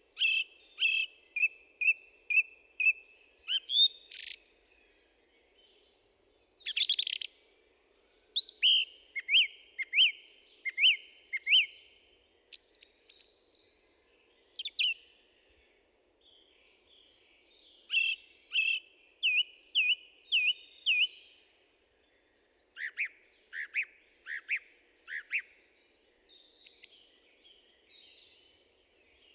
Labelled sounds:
Song Thrush (Turdus philomelos)
- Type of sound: song